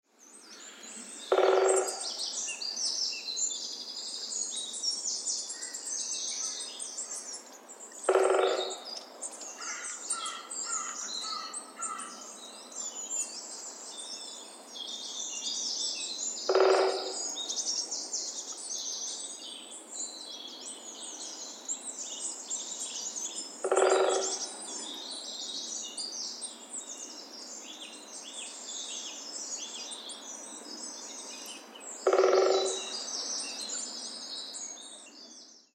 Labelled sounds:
Great Spotted Woodpecker (Dendrocopos major)
- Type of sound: drumming
- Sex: male
- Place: Terveken Ghb, Wassenaar, ZH, Netherlands
- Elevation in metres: 2
- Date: 2011-03-13 08:30